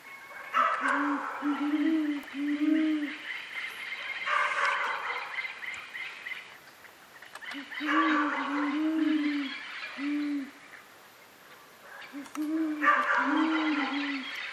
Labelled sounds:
Great Horned Owl (Bubo virginianus)
- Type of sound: song
- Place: Goiânia, Goiás, Fazenda Lageado, Brazil
- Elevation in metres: 900
- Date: 2021-07-05 6:41